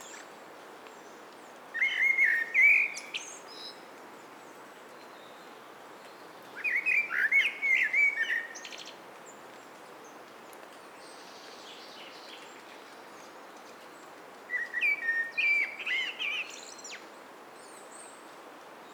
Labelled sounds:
Common Blackbird (Turdus merula)
- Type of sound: song